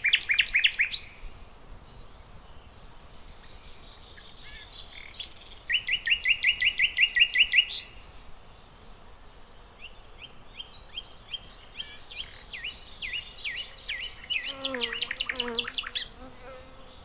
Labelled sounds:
Common Nightingale (Luscinia megarhynchos)
- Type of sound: song